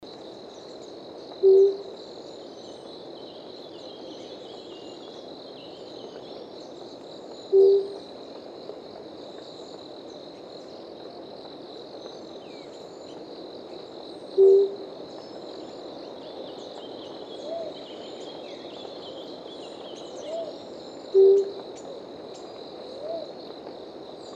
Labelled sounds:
Amethyst Brown Dove (Phapitreron amethystinus)
- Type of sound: song
- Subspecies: amethystinus
- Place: New Bataan, Compostela Valley, Davao Region, Philippines
- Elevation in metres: 1100
- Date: 2020-02-12 06:15